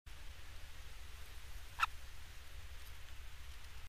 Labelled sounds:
Montagu's Harrier (Circus pygargus)
- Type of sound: call
- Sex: female
- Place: Sierra Norte de Sevilla (near Gerena), Sevilla, Andalucía, Spain
- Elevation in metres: 60
- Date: 2017-04-06